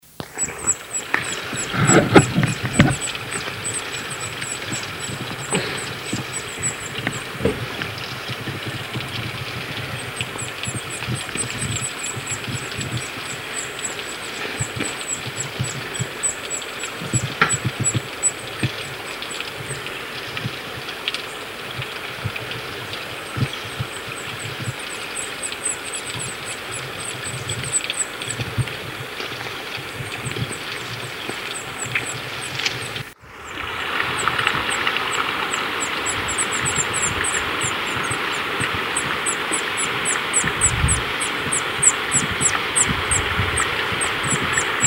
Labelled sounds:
Masked Mountain Tanager (Tephrophilus wetmorei)
- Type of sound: call
- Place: Azuay: upper Gualaceo-Limón road, Ecuador
- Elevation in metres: 3335
- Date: 1997-01-29